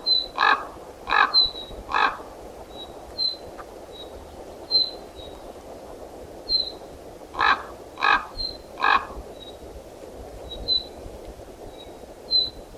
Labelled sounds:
Northern Raven (Corvus corax)
- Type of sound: call